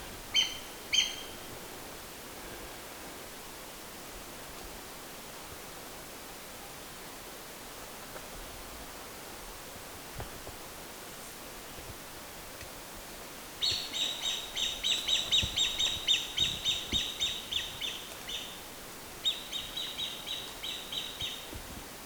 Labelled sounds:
Crowned Hornbill (Lophoceros alboterminatus)
- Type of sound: call
- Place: Dibililo camp, daily trips from camp, Mafwemiro forest, Mpwapwa, Dodoma Region, Tanzania
- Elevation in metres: 2065
- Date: 2019-06-08 10:23